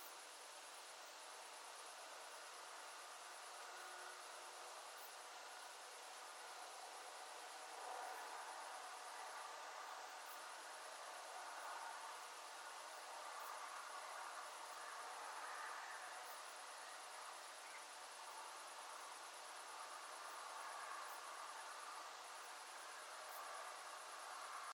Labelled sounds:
Little Bittern (Ixobrychus minutus)
- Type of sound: nocturnal flight call